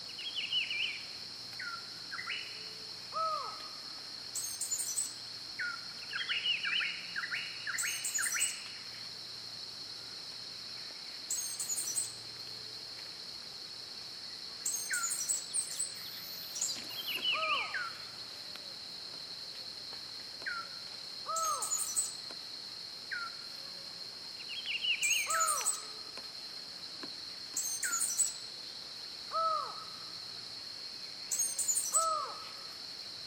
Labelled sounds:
Sooty Grassquit (Asemospiza fuliginosa)
- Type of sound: song